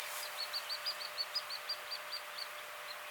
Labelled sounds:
Little Grebe (Tachybaptus ruficollis)
- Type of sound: call
- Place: El Tarragonès (near Vila-seca), Tarragona, Catalunya, Spain
- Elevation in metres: 30
- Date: 2020-09-14 07:30
- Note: high-pass filtered (2500Hz); amplified